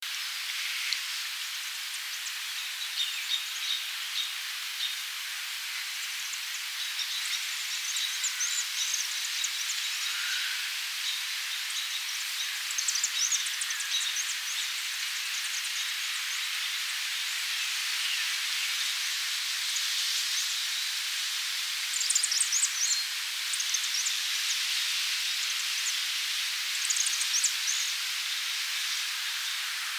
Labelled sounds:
Vaux's Swift (Chaetura vauxi)
- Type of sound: call
- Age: adult
- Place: 2310 North Wygant Street, North Portland, Multnomah County, Oregon, United States
- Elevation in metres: 60
- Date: 2019-06-05 18:56